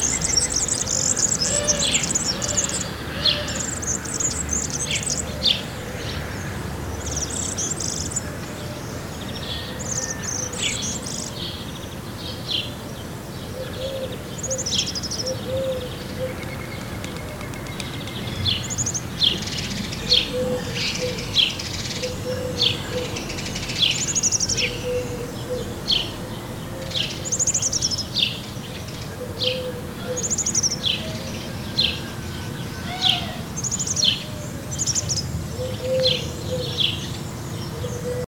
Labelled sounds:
European Serin (Serinus serinus)